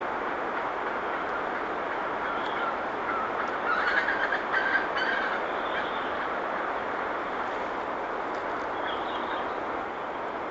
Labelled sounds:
Andean Guan (Penelope montagnii)
- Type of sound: alarm call
- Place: Cardenal Quintero, Mérida, Venezuela
- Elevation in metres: 1900
- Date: 2011-03-06 08:30